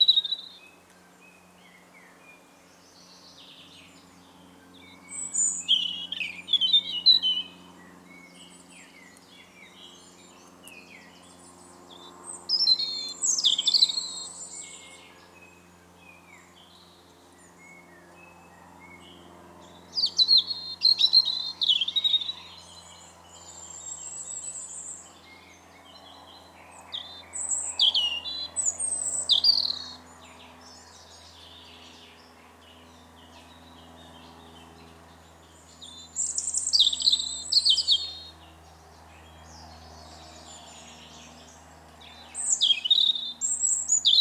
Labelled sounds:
European Robin (Erithacus rubecula)
- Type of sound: song